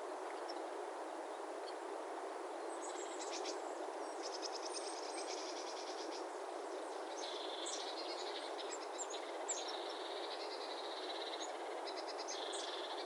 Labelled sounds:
Long-tailed Tit (Aegithalos caudatus)